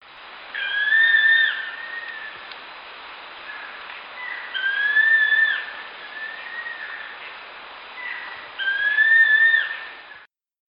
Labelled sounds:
Rufous-tailed Flatbill (Ramphotrigon ruficauda)
- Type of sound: song
- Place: BDFFP, Amazonas state, Brazil
- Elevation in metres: 110